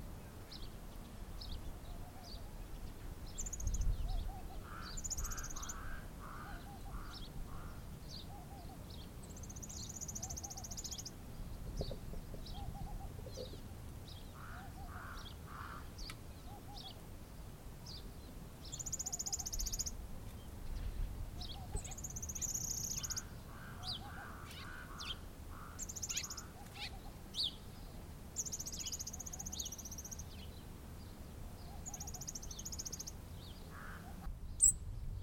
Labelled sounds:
Arabian Babbler (Argya squamiceps)